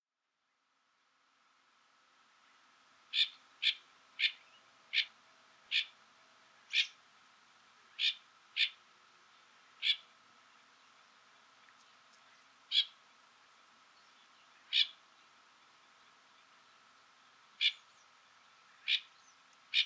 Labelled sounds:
African Reed Warbler (Acrocephalus baeticatus)
- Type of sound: call
- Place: Área Metropolitana de Sevilla (near Isla Mayor), Sevilla, Andalucía, Spain
- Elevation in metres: 0
- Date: 2018-08-07 08:22